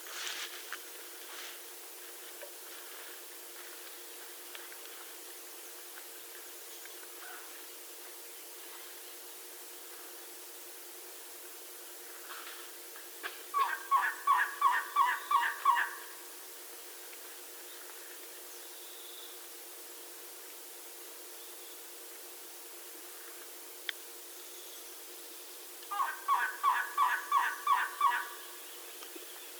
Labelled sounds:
Elegant Trogon (Trogon elegans)